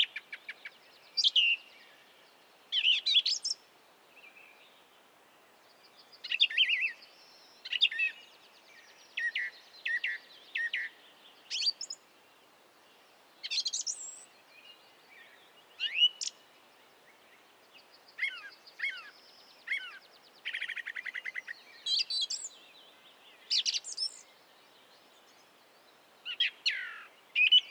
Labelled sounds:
Song Thrush (Turdus philomelos)
- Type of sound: song